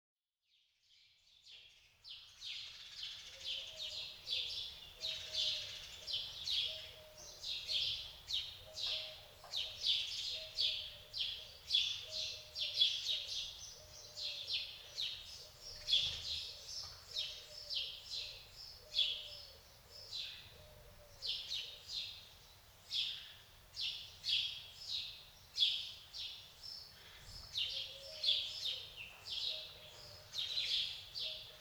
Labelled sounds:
House Sparrow (Passer domesticus)
- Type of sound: call
- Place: Córdoba, Córdoba, Andalucía, Spain
- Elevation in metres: 130
- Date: 2020-05-01